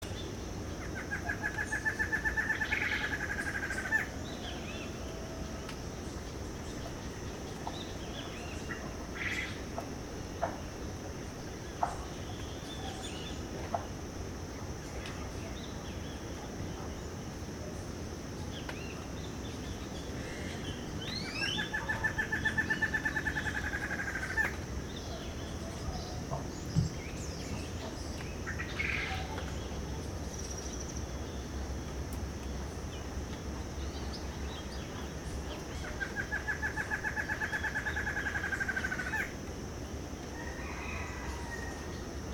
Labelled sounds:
Barred Antshrike (Thamnophilus doliatus)
- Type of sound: song
- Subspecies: intermedius
- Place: Arenal Observatory Lodge, Fortuna, Costa Rica
- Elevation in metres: 260
- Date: 2017-01-14 06:00